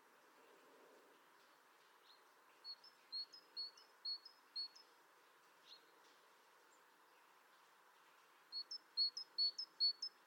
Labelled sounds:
Great Tit (Parus major)